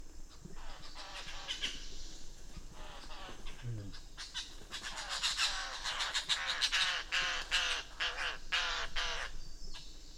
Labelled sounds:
Tufted Jay (Cyanocorax dickeyi)
- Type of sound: call
- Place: Concordia Municipality, Sinaloa, Mexico
- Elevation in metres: 2000
- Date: 2020-07-10 09:00